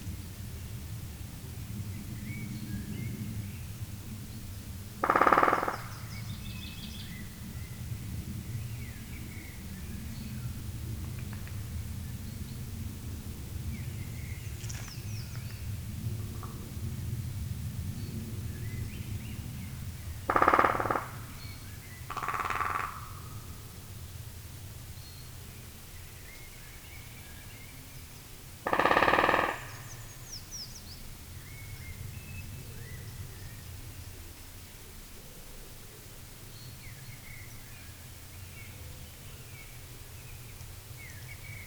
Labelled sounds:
Great Spotted Woodpecker (Dendrocopos major)
- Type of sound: drumming